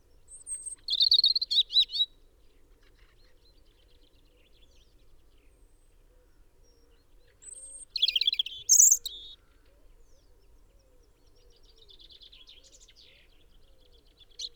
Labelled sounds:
European Robin (Erithacus rubecula)
- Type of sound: song